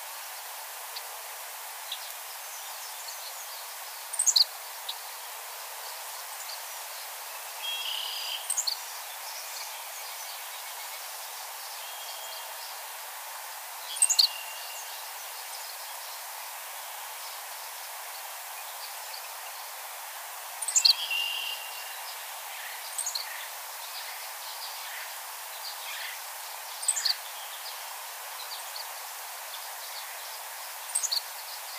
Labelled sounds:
Henslow's Sparrow (Centronyx henslowii)
- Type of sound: song